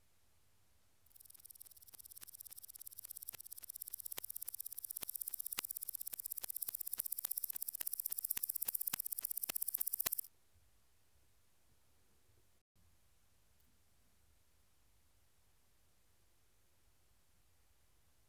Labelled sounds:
Woodland Grasshopper (Omocestus rufipes)
- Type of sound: calling song